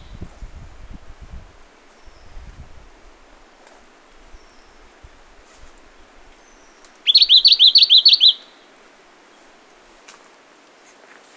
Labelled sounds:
Rufous-throated Wren-Babbler (Spelaeornis caudatus)
- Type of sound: song